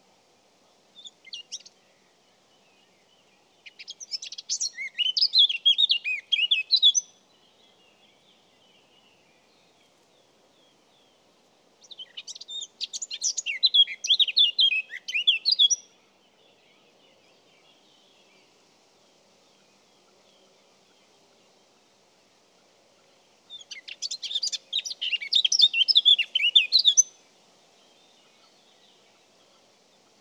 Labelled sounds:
Eurasian Blackcap (Sylvia atricapilla)
- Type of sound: song